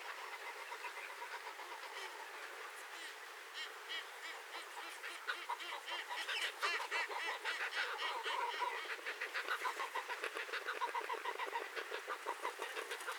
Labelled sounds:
Antarctic Petrel (Thalassoica antarctica)